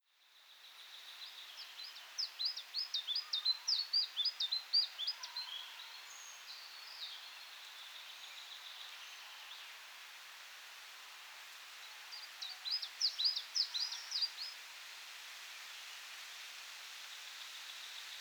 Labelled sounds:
Common Chiffchaff (Phylloscopus collybita)
- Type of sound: song
- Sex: male
- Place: Hel, Puck County, Pomeranian Voivodeship, Poland
- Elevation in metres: 0
- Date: 2021-06-16 20:10
- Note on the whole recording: mixed singer, HP filter 1000Hz, 12 dB